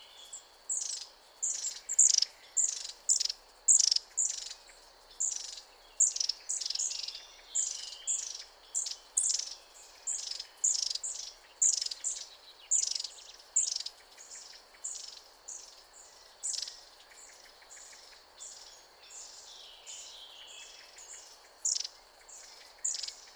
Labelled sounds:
Long-tailed Tit (Aegithalos caudatus)
- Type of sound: call